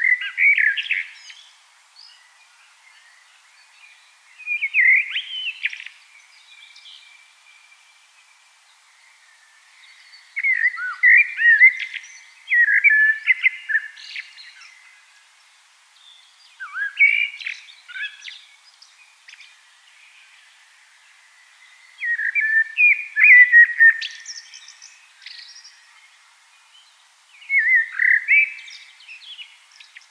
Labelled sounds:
Common Blackbird (Turdus merula)
- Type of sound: song